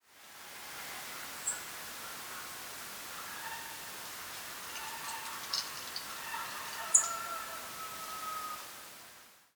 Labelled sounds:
Song Thrush (Turdus philomelos)
- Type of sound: nocturnal flight call
- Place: Urbanização Mato Santo Espírito, Tavira, Faro, Portugal
- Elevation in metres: 30
- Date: 2021-10-22 04:27